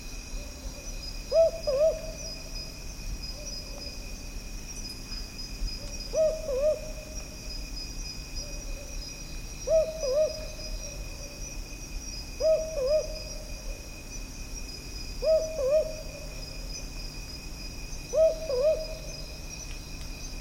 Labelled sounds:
Timor Boobook (Ninox fusca)
- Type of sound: song
- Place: Bipolo, Timor Barat, Indonesia
- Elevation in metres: 30
- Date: 2009-08-13 00:00